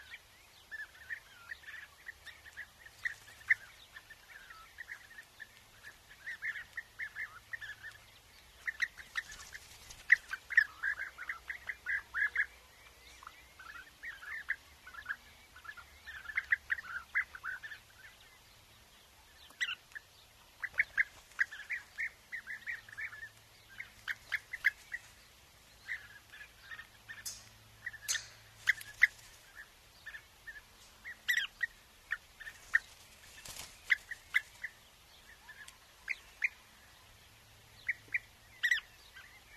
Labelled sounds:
European Bee-eater (Merops apiaster)